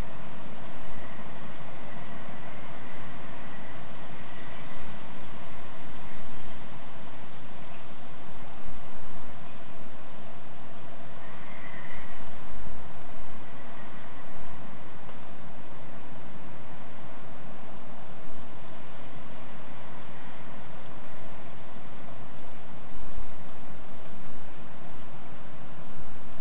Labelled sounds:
Tawny Owl (Strix aluco)